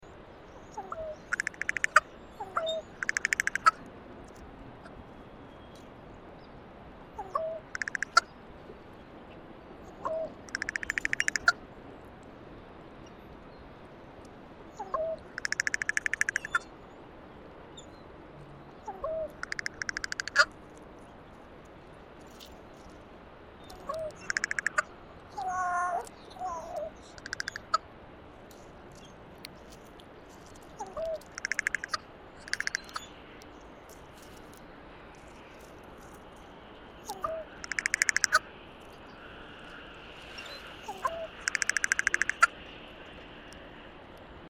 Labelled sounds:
American Crow (Corvus brachyrhynchos)
- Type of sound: call
- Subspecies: hesperis
- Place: Juanita Beach Park, King Co., Washington, United States
- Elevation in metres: 100
- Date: 2011-12-17 14:30
- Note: very quiet calls from a bird on the ground. When calling the bird would ruffle its feathers and lean forward